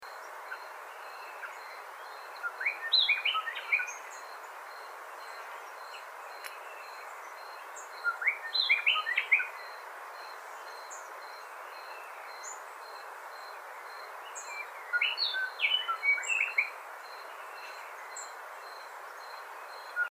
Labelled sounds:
Whiskered Wren (Pheugopedius mystacalis)
- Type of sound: song
- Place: Reserva Forestal el Palmar - Casa, Corregimiento de Juntas, Ibagué, Tolima, Colombia
- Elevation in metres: 2100
- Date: 2017-06-14 11:25